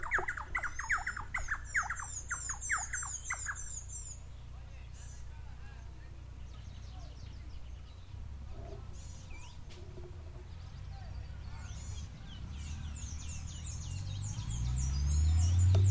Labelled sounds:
Bicolored Wren (Campylorhynchus griseus)
- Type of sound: song
- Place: Distracción, La Guajira, Colombia
- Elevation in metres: 340
- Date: 2016-06-30 07:30
- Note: One individual was seen singing within a small scrub in the border of a trail. Recording distance was 8 meters